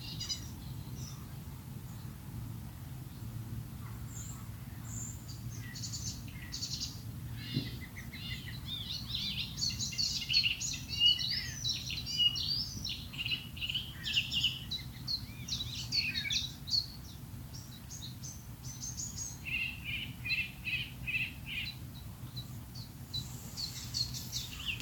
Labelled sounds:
Icterine Warbler (Hippolais icterina)
- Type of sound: song